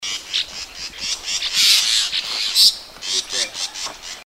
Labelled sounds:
Chestnut-tailed Starling (Sturnia malabarica)
- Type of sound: call
- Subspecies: malabarica
- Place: Tea plantation, Golaghat, Assam, India
- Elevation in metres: 80
- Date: 2012-11-25 15:00
- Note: Several birds in the scattered trees in the plantation